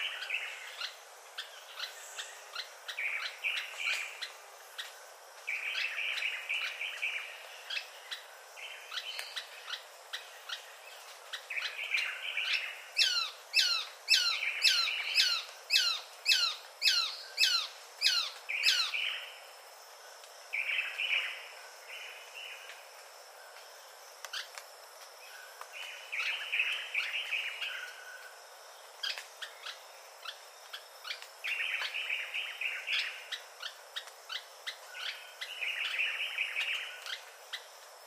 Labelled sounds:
Ochre-bellied Flycatcher (Mionectes oleagineus)
- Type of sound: call